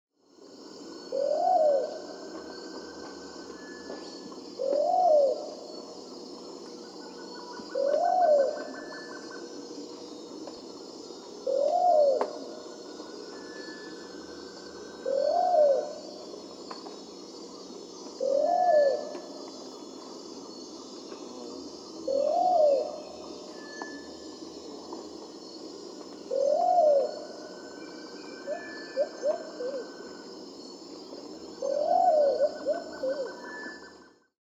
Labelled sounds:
Plumbeous Pigeon (Patagioenas plumbea)
- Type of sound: call
- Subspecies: wallacei
- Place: Colakreek, Para, Suriname
- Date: 2014-03-22 07:00